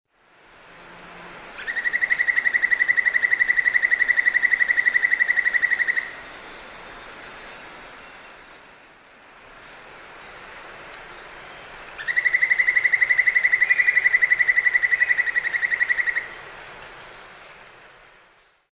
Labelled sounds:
White-necked Puffbird (Notharchus hyperrhynchus)
- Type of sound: song
- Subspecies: hyperrhynchus
- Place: Esmeraldas: Corriente Grande, Salto del Bravo, Río Bravo, Ecuador
- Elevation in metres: 90